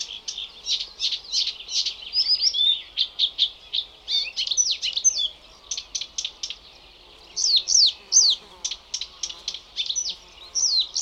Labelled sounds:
Blyth's Reed Warbler (Acrocephalus dumetorum)
- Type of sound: song